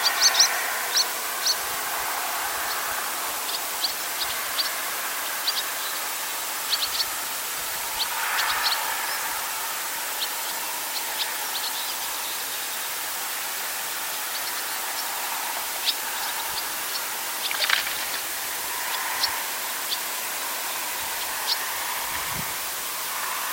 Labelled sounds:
Barn Swallow (Hirundo rustica)